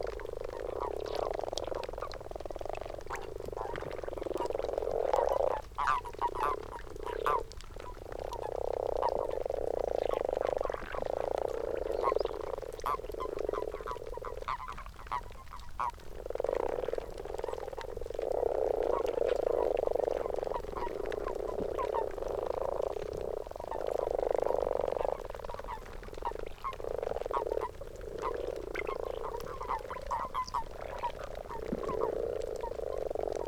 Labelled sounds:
Common Frog (Rana temporaria)
- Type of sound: advertisement call